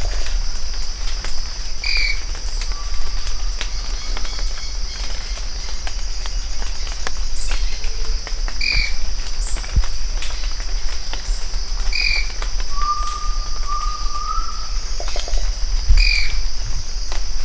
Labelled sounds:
Acre Tody-Tyrant (Hemitriccus cohnhafti)
- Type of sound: song